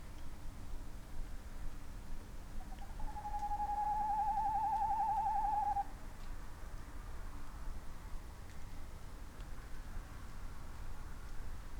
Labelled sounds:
Tawny Owl (Strix aluco)
- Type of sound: call, song
- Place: Ryedale District, (near Helperthorpe), North Yorkshire, England, United Kingdom
- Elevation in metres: 70
- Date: 2019-05-18 00:03